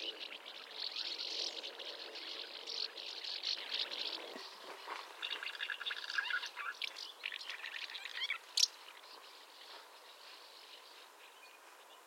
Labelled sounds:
Common House Martin (Delichon urbicum)